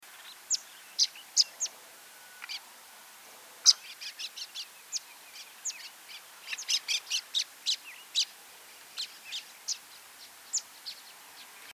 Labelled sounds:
Scaly-feathered Weaver (Sporopipes squamifrons)
- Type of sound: call
- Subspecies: squamifrons
- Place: Red Sounds Country Lodge, Gamagara Local Municipality, Kalahari District Council, Northern Cape, South Africa
- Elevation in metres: 1400
- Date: 2019-10-27 07:01